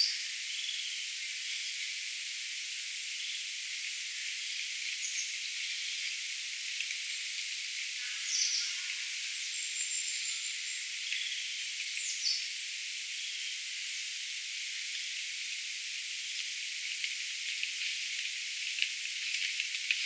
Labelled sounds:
European Crested Tit (Lophophanes cristatus)
- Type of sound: call